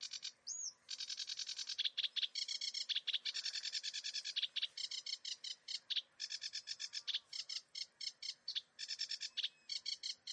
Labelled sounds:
Sedge Warbler (Acrocephalus schoenobaenus)
- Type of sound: song